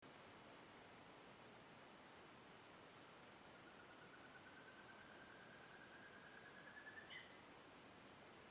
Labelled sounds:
Greyish Mourner (Rhytipterna simplex)
- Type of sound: song
- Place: Porto Estrela, Mato Grosso, Brazil
- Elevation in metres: 300
- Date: 2017-04-09 14:30